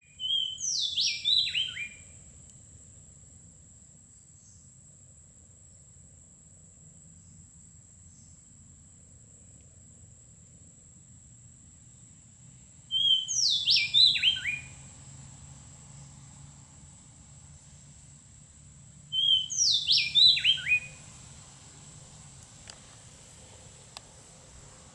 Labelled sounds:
Spot-breasted Wren (Pheugopedius maculipectus)
- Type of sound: song
- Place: Ecoparque El Espino, Santa Tecla, La Libertad, El Salvador
- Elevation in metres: 1000
- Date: 2015-09-05 12:00
- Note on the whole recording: Wind sound in the backgroung in part of the recording